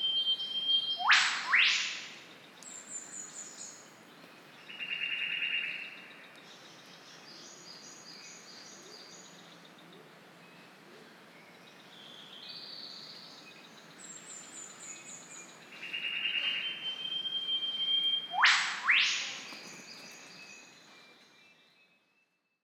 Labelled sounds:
Eastern Whipbird (Psophodes olivaceus)
- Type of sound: song